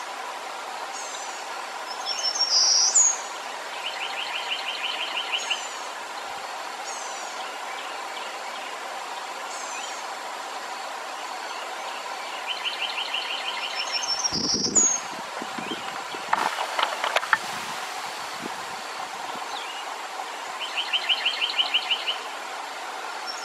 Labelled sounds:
Golden-cheeked Warbler (Setophaga chrysoparia)
- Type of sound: song